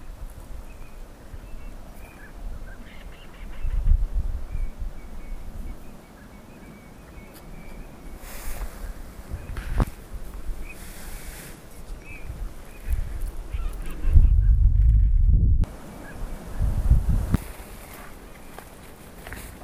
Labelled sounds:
Green-winged Teal (Anas carolinensis)
- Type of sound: call